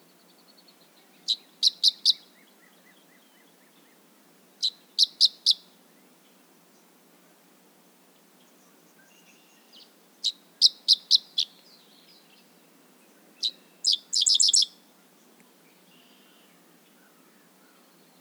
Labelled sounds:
Dickcissel (Spiza americana)
- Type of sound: song